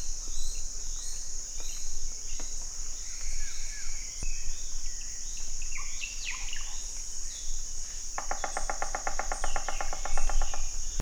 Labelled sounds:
Ashy Woodpecker (Mulleripicus fulvus)
- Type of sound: drumming